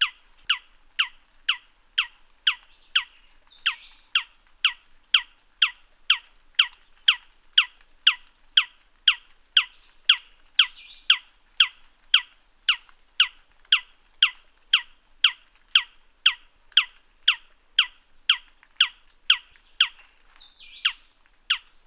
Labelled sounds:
Ampay Tapaculo (Scytalopus whitneyi)
- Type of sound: song